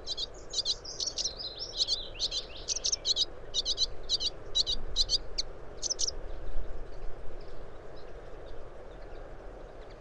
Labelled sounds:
Sedge Warbler (Acrocephalus schoenobaenus)
- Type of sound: song